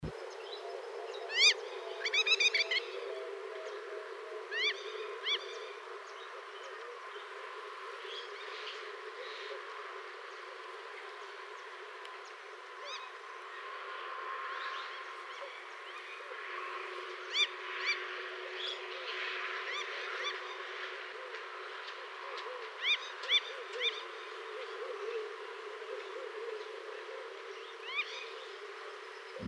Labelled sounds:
African Wattled Lapwing (Vanellus senegallus)
- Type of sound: call
- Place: Banfora, Comoe, Cascades, Burkina Faso
- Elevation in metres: 300
- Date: 2012-12-04 11:00
- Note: a little group